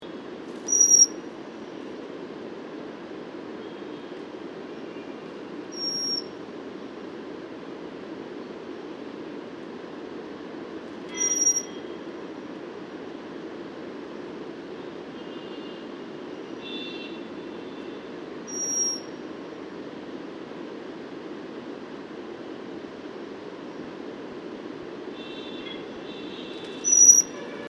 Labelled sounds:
Malabar Whistling Thrush (Myophonus horsfieldii)
- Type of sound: call
- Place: Munnar, Kerala, India
- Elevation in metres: 1500